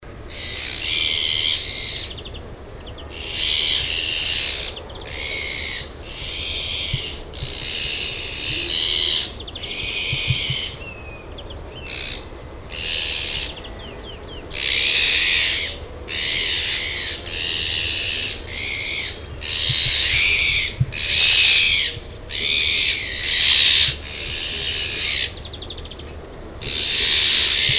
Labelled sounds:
Iberian Magpie (Cyanopica cooki)
- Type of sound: alarm call
- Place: Camping Urbión, Abejar, Soria, Castilla y León, Spain
- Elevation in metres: 1100
- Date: 2020-07-21 10:30
- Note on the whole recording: Chasing away a Tawny Owl